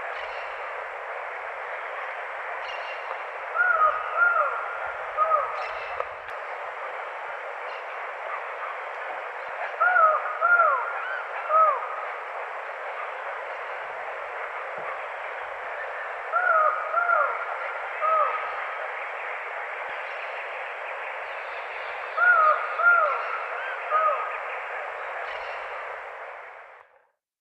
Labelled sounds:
Buckley's Forest Falcon (Micrastur buckleyi)
- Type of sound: song